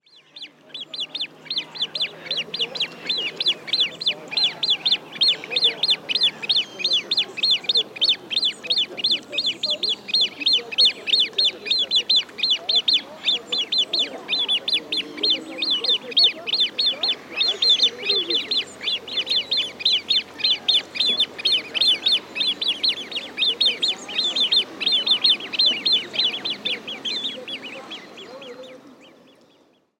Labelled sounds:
Great Crested Grebe (Podiceps cristatus)
- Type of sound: call
- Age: juvenile
- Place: Arrondissement de Redon (near Bain-de-Bretagne), Ille-et-Vilaine, Bretagne, France
- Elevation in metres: 70
- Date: 2023-09-30 16:11